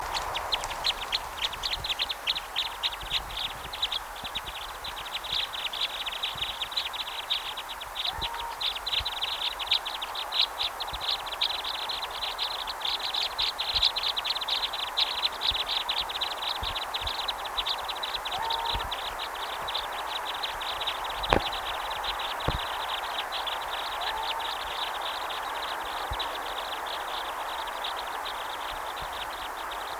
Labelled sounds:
Red Crossbill (Loxia curvirostra)
- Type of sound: call
- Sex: female, male, uncertain
- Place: Great Britain (near Babingley), Norfolk, England, United Kingdom
- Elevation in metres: 10
- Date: 2020-11-28 14:30